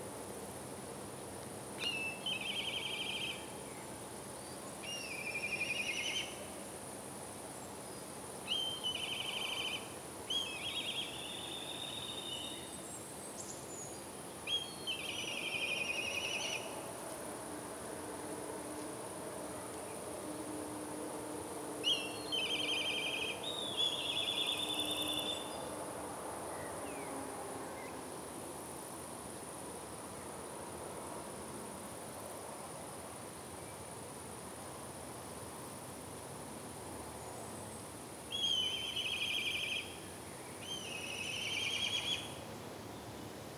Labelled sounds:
Black Kite (Milvus migrans)
- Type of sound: call